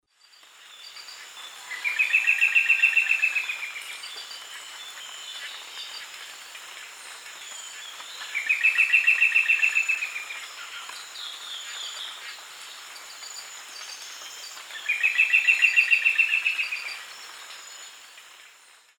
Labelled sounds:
Dusky Antbird (Cercomacroides tyrannina)
- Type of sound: song
- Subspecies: tyrannina
- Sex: male
- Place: Esmeraldas: Playa de Oro, village and vicinity, Río Santiago, Ecuador
- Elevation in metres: 60
- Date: 1997-06-13